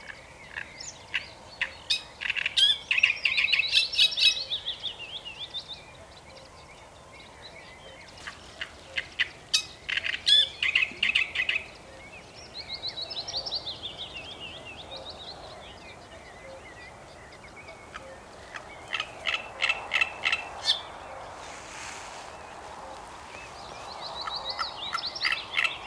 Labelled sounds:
Great Reed Warbler (Acrocephalus arundinaceus)
- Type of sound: song